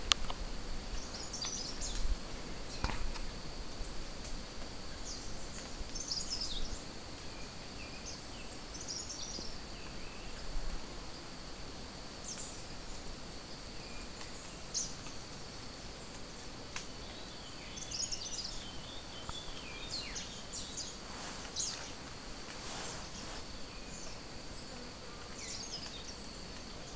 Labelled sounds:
Negros Leaf Warbler (Phylloscopus nigrorum)
- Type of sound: song
- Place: Mt Dulang, Philippines
- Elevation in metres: 2150
- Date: 2018-05-22 09:00